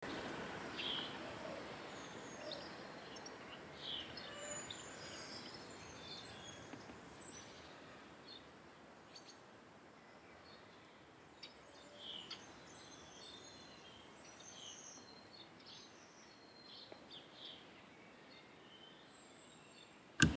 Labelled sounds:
Barn Swallow (Hirundo rustica)
- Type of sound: flight call
- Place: Bobingen / Schwettinger -in Bayern, Germany
- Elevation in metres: 516
- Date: 2019-07-14